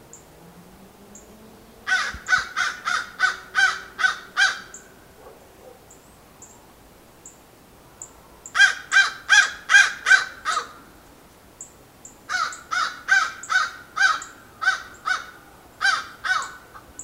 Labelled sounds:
American Crow (Corvus brachyrhynchos)
- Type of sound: call